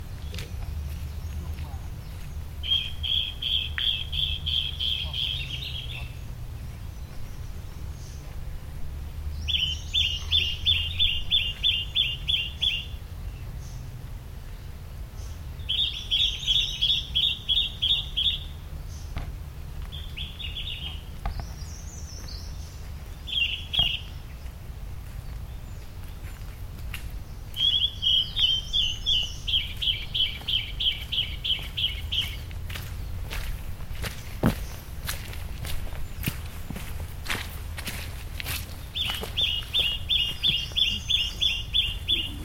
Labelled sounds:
Zappey's Flycatcher (Cyanoptila cumatilis)
- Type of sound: song
- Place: hill park above Pingwu, Sichuan, China
- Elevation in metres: 1400
- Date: 2017-06-08 02:30